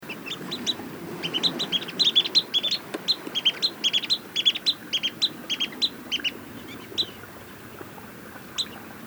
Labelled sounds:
Pygmy Nuthatch (Sitta pygmaea)
- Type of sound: call
- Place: Arastre Creek, San Bernardino County, California, United States
- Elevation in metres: 2000
- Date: 2015-05-21 06:31